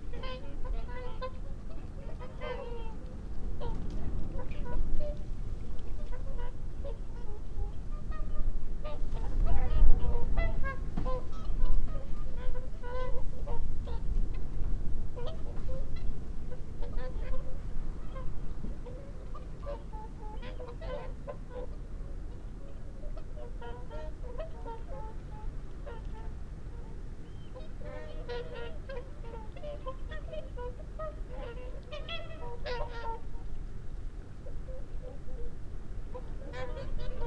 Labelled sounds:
Whooper Swan (Cygnus cygnus)